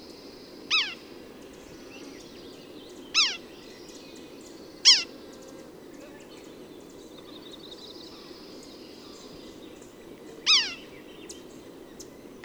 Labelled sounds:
Red-naped Sapsucker (Sphyrapicus nuchalis)
- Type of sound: call